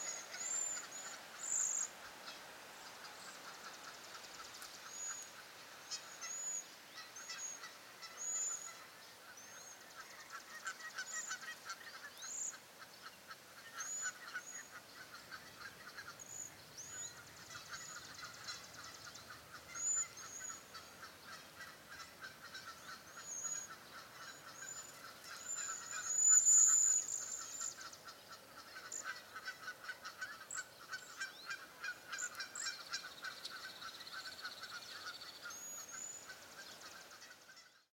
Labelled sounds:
Cedar Waxwing (Bombycilla cedrorum)
- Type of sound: call